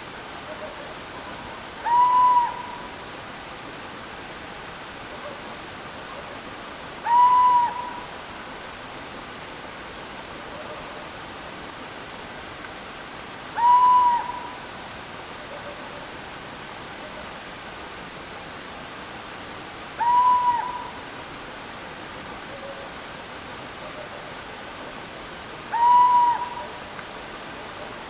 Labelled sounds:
Little Owl (Athene noctua)
- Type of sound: song